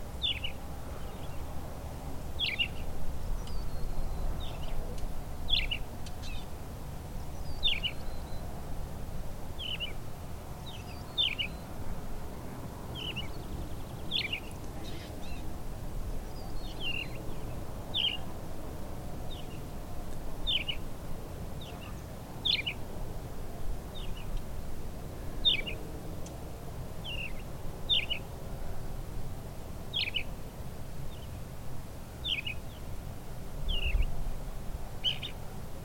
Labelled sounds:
Blackstart (Oenanthe melanura)
- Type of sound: song
- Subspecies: melanura
- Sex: male
- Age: adult
- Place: Dead Sea Region (near Idan), Be'er Sheva, South District, Israel
- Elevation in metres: -180
- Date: 2018-02-14 07:30
- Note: No modification. Near a small acacia copse